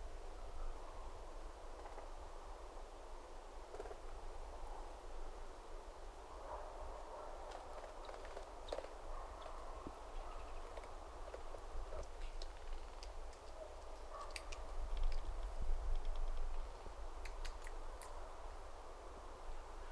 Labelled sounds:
Great Spotted Woodpecker (Dendrocopos major)